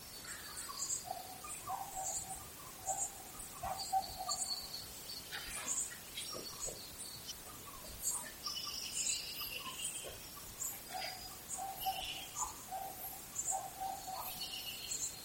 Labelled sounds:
Sunda Owlet (Taenioptynx sylvaticus)
- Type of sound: song
- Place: Mount Kerinci, West Sumatra, Sumatra, Indonesia
- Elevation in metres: 2100
- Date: 2015-02-26 10:00